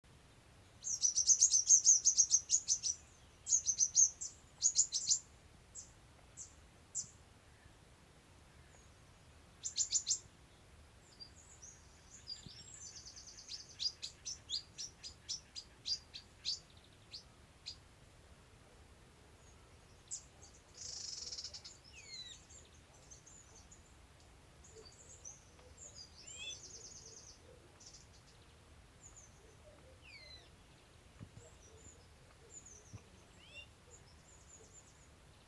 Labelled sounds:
Pin-tailed Whydah (Vidua macroura)
- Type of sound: alarm call, call
- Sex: male
- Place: Monte Redondo, Leiria, Leiria, Portugal
- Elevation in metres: 0
- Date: 2018-07-13 10:30